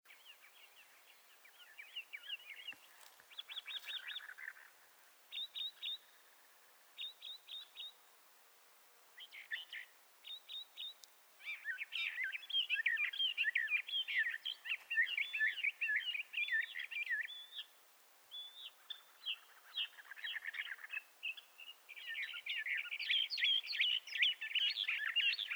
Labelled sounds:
Bendire's Thrasher (Toxostoma bendirei)
- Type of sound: song
- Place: Stateline Road, near Portal, Arizona, United States
- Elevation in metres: 1200
- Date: 2010-06-16 05:47
- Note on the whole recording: singing from a tall yucca; first of two recordings, the second longer